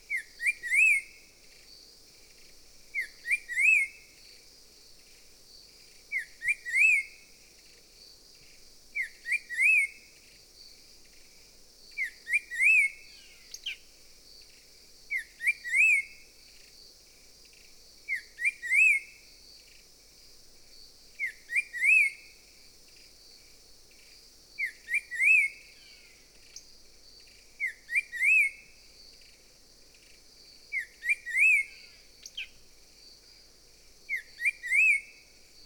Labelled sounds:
Slate-colored Grosbeak (Saltator grossus)
- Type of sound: song